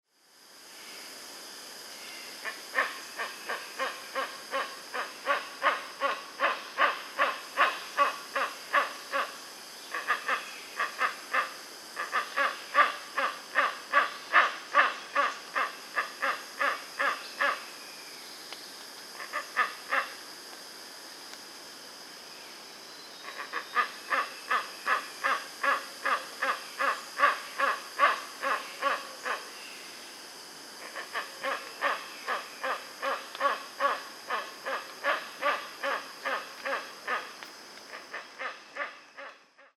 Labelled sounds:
Blyth's Hornbill (Rhyticeros plicatus)
- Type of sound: call
- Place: Nena River, West Sepik Province, Papua New Guinea
- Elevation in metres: 340
- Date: 2009-10-17 08:30